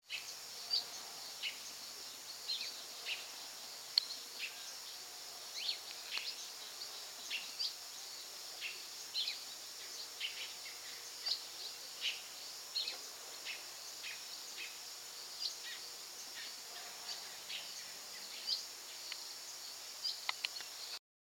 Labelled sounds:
Scarlet-throated Tanager (Compsothraupis loricata)
- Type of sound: song
- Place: Belo Oriente, Minas Gerais, Brazil
- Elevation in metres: 260
- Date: 2014-03-13 17:00